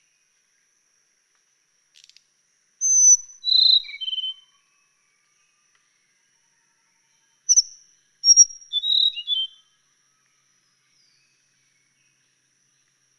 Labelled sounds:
Grey-chested Jungle Flycatcher (Cyornis umbratilis)
- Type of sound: song